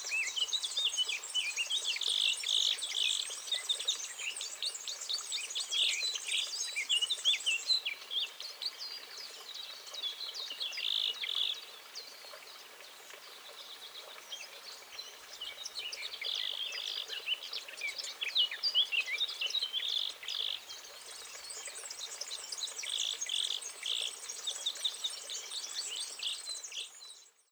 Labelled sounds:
Red Crossbill (Loxia curvirostra)